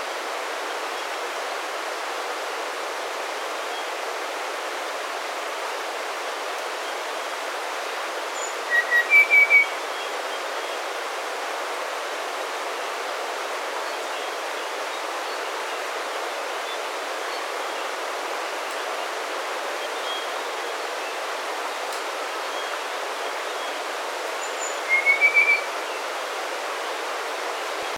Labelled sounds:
Brown-chested Jungle Flycatcher (Cyornis brunneatus)
- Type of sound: song